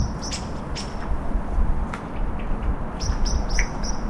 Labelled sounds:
Black-throated Thrush (Turdus atrogularis)
- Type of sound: call
- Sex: female
- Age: adult
- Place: Hoograven-Noord, Utrecht, Utrecht, Netherlands
- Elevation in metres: 0
- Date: 2012-01-26 17:31
- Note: First two calls. Others are of T. merula. Calling from Robinia tree. A minute or so before departure to roost